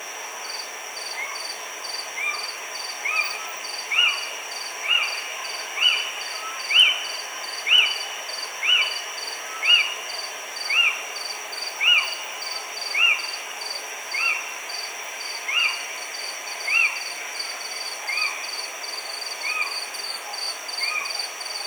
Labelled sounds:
Little Owl (Athene noctua)
- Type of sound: alarm call, call
- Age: adult
- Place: Hotel El Horcajo (near Montecorto), Málaga, Andalusia, Spain
- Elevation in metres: 440
- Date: 2023-04-21 21:00
- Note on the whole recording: Overrnight recording near the hotel with droprig tied in large tree. Little owl, scops owl, tawny owl and bubo bubo present during the night in the valley